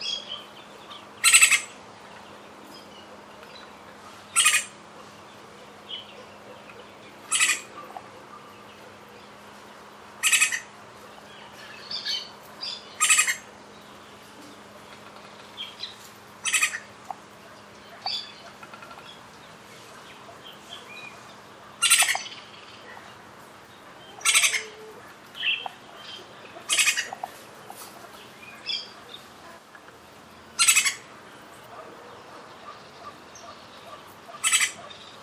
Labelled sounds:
Crimson-crested Woodpecker (Campephilus melanoleucos)
- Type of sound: call